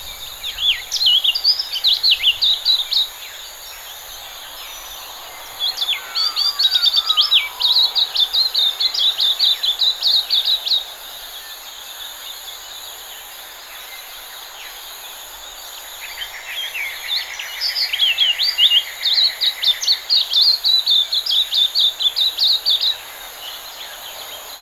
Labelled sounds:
Silvereye (Zosterops lateralis)
- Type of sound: song